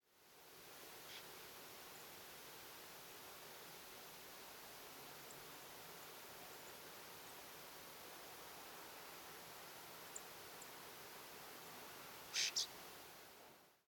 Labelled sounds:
Ring Ouzel (Turdus torquatus)
- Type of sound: nocturnal flight call
- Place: Baix Ebre (near L'Ametlla de Mar), Tarragona, Catalunya, Spain
- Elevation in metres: 20
- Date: 2022-10-19 06:00